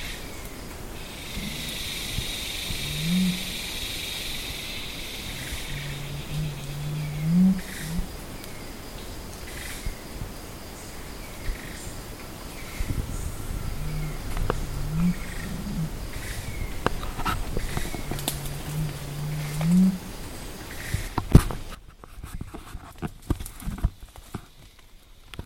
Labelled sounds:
Sira Curassow (Pauxi koepckeae)